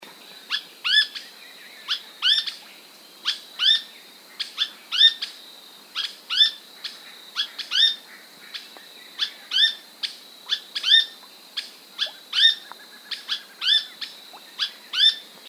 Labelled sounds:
Azara's Spinetail (Synallaxis azarae)
- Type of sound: song
- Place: Villa Rica area, Pasco, Peru
- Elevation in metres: 1830
- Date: 2008-05-06 10:17